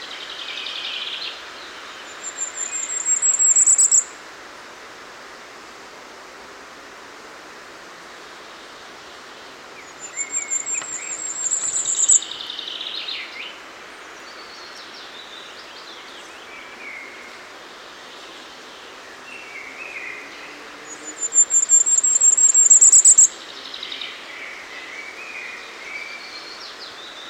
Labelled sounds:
Common Firecrest (Regulus ignicapilla)
- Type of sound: song